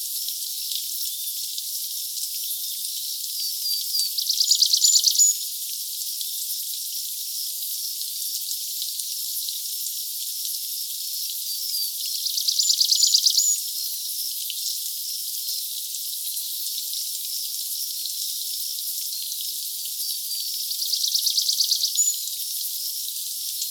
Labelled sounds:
Cinnamon Bracken Warbler (Bradypterus cinnamomeus)
- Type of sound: song